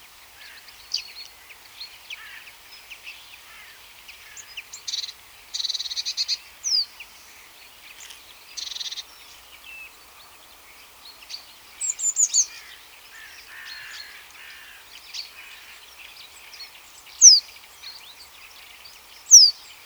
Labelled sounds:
Common Reed Bunting (Emberiza schoeniclus)
- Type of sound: flight call